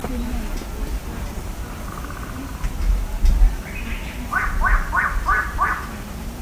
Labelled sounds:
Large-billed Crow (Corvus macrorhynchos)
- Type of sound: call
- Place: Kyoto Prefecture (near Fushimi-ku), Kyōto-fu, Japan
- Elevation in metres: 220
- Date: 2017-05-23 10:30
- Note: Poor recording on iPhone; human voices in background. File cropped and amplified. Bird calling from densely-forested hillsides in mixed deciduous and evergreen trees. Sound was repeated every 30 seconds for a couple minutes and then stopped. I am quite unfamiliar with the birds in this area so it is possible this is a common bird